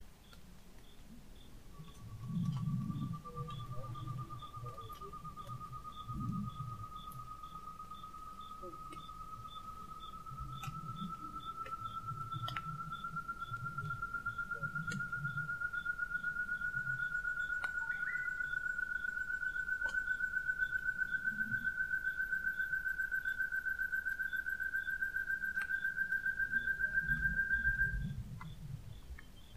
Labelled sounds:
Schwartz's Antthrush (Chamaeza turdina)
- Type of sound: song
- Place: DMI Arrayanal (Sector la Linda) Mistrato, Risaralda, Colombia
- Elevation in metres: 2100
- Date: 2016-07-03 09:30